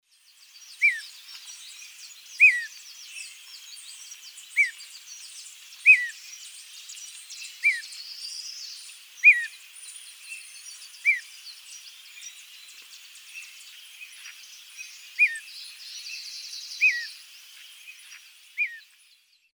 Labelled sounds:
Smoky Bush Tyrant (Myiotheretes fumigatus)
- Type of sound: dawn song
- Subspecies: fumigatus
- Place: Napo: upper Cordillera de los Huacamayos, Ecuador
- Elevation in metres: 2250